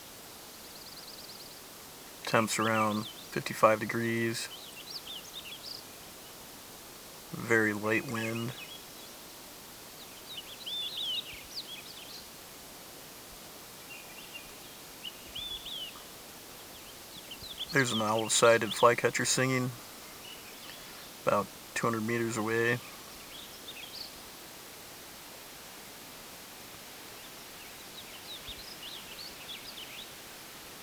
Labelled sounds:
Olive-sided Flycatcher (Contopus cooperi)
- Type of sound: song